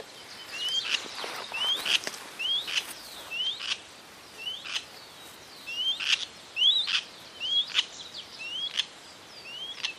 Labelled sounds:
White-tailed Kite (Elanus leucurus)
- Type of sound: alarm call
- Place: Urcuqui, Provincia de Imbabura, Ecuador
- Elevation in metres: 2200
- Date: 2018-02-14 07:30
- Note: A couple perched at aproximadely 15 meters at the top of a tree. Apparently them were building a nest, because one of them had a little branch of a tree in the beak. The vegetation of the area is typical of Andean dry forest